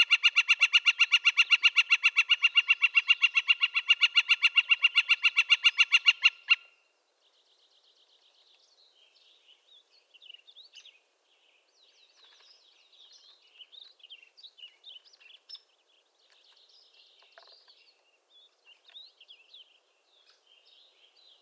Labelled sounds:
Northern Flicker (Colaptes auratus)